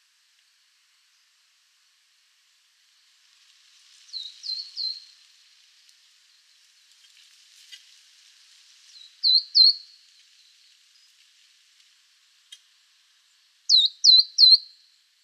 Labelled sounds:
Verdin (Auriparus flaviceps)
- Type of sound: song